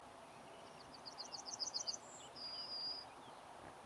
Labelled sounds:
Yellowhammer (Emberiza citrinella)
- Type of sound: song
- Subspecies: citrinella
- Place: Gampelen, Erlach, Bern, Switzerland
- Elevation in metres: 440
- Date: 2017-03-03 09:00